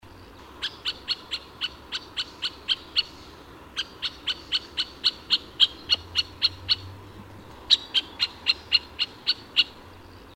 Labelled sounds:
Middle Spotted Woodpecker (Dendrocoptes medius)
- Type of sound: alarm call, call
- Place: Wielkopolski National Park, Wielkopolskie Voivodeship, Poland
- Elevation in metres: 90
- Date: 2014-05-20 07:30
- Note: habitat: temperate deciduous forest edge in agricultural landscape behaviour: pair of birds seen on a dried oak tree, nest hole probably in close range